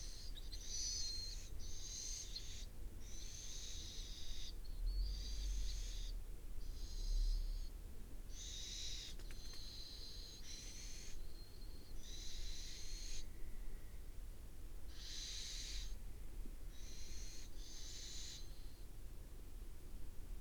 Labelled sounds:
Little Owl (Athene noctua)
- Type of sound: call